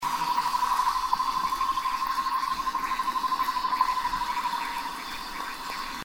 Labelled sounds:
Asian Barred Owlet (Glaucidium cuculoides)
- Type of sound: call
- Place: Chizami, Nagaland, India
- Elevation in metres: 1200
- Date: 2015-05-03 22:30